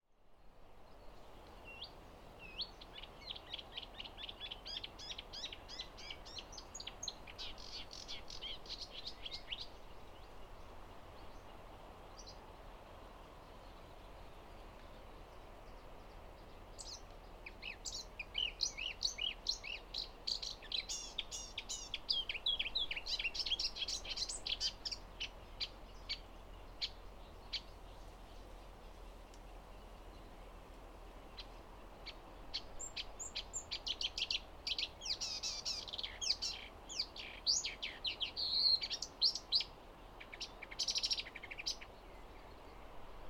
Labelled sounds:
Marsh Warbler (Acrocephalus palustris)
- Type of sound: dawn song, song
- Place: Grenen, Skagen, Frederikshavn Municipality, North Denmark Region, Denmark
- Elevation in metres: 0
- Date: 2022-06-02 04:45